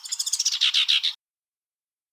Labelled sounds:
House Wren (Troglodytes aedon)
- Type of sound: song
- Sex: female
- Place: Prairieville (near Delton), Barry County, Michigan, United States
- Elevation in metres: 300
- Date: 2011-06-26 10:45
- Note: Clipped and cleaned example of female house wren song. Background noise filtered out. Female was clearly visible and identified using unique leg band colors by the recordist standing 1m away at the time of this particular song. Female was observed singing spontaneously when the recordist approached the nest. This song occurred ~ 11min in to a recording session that captured many similar songs. Fledglings from the female's first brood and the female's mate were present throughout the recording bout. Female gave wing flutters before and after this particular song. Recording was made 8 days after the 1st brood nestlings left the nest and 6 days before the 1st egg of the female's 2nd brood was laid. Female was 2 years old. The same female was recorded the next year producing a very similar songs (XC263718). Song type: "descending chatter song"